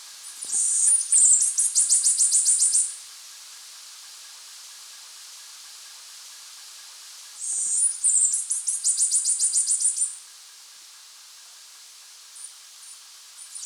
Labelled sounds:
Slate-colored Seedeater (Sporophila schistacea)